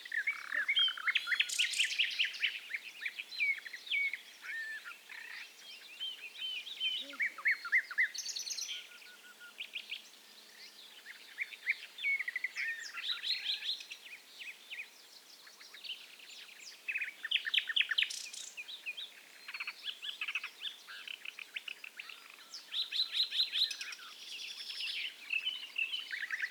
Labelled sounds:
Common Nightingale (Luscinia megarhynchos)
- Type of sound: song